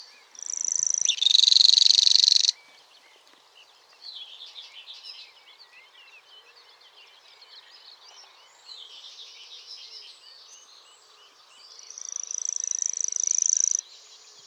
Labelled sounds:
Common Grasshopper Warbler (Locustella naevia)
- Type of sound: alarms from female, song
- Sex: female, male
- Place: Saint-Nom-la-Bretèche, Yvelines, Île-de-France, France
- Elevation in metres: 120
- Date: 2020-05-10 06:30